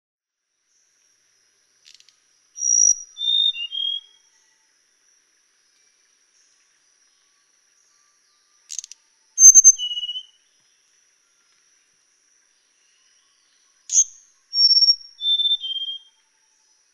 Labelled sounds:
Grey-chested Jungle Flycatcher (Cyornis umbratilis)
- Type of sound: song
- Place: Deremakot forest reserve, Sabah, Borneo, Malaysia
- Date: 2017-02-08 08:30